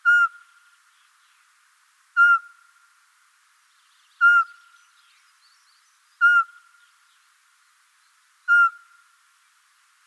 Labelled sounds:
Eurasian Pygmy Owl (Glaucidium passerinum)
- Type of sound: song